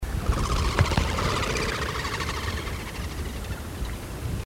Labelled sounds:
Golden-spotted Ground Dove (Metriopelia aymara)
- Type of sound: wing noise of large flock taking off
- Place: Jujuy: Lagunilla de Pozuelos, Argentina
- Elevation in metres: 3765
- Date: 2009-03-20
- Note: Tape ref. A 604